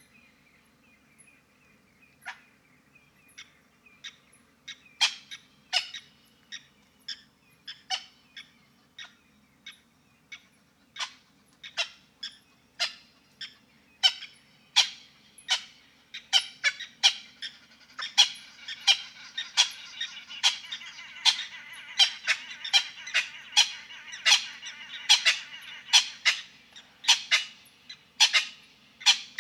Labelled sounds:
Natal Spurfowl (Pternistis natalensis)
- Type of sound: call